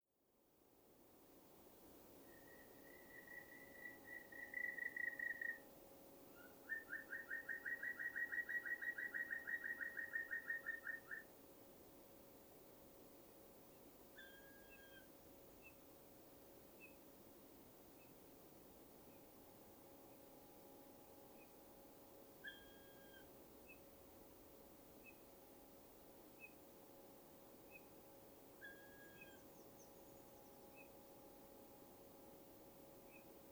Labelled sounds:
Black Woodpecker (Dryocopus martius)
- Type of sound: call, drumming, flight call, song
- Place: Parco Naturale del Monte Avic, Valle d'Aosta, Valle d'Aosta, Italy
- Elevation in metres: 1300
- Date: 2020-02-29 07:30